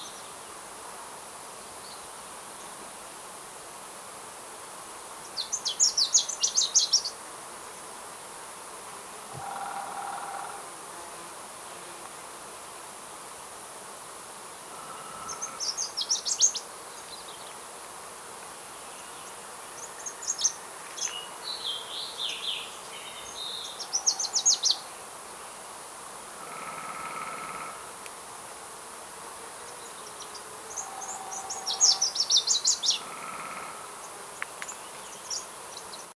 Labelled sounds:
Nashville Warbler (Leiothlypis ruficapilla)